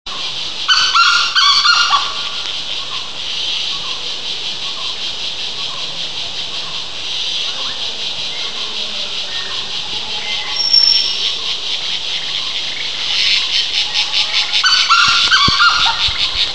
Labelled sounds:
Grey Junglefowl (Gallus sonneratii)
- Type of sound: call
- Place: Munnar, Kerala, India
- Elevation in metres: 1500
- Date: 2012-12-10 18:04